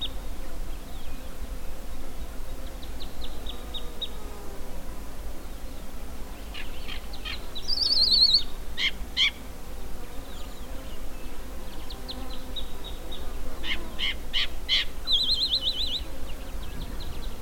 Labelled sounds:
Chalk-browed Mockingbird (Mimus saturninus)
- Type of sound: song